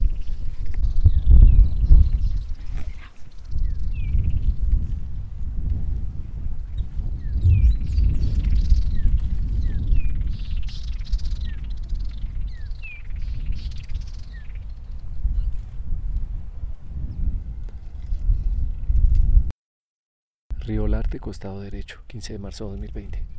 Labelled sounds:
Apolinar's Wren (Cistothorus apolinari)
- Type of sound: song
- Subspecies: apolinari
- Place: Río Olarte costado derecho, Lago de Tota (5.490, -72.935) - Aquitania, Boyacá, Colombia
- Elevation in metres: 3015
- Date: 2020-03-15 10:50